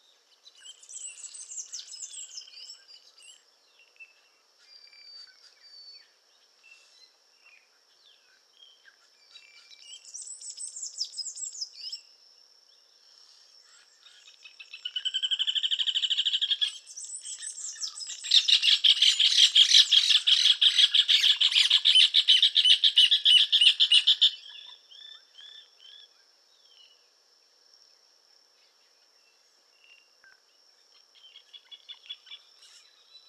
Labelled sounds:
Rufous Hornero (Furnarius rufus)